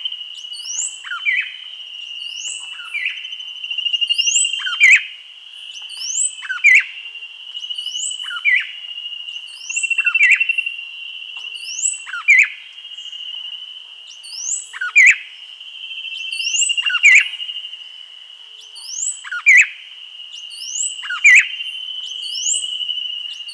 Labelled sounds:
Grey-breasted Wood Wren (Henicorhina leucophrys)
- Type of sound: song